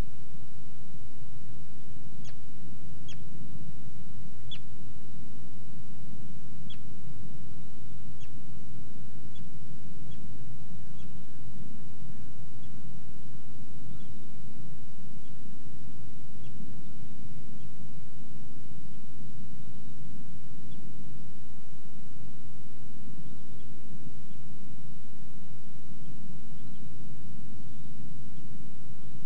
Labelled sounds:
Arctic Tern (Sterna paradisaea)
- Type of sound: flight call